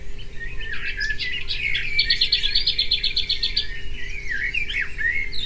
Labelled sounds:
Lesser Whitethroat (Curruca curruca)
- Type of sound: dawn song
- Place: Minnertsga, Waadhoeke, Friesland, Netherlands
- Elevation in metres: 0
- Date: 2023-04-27 05:30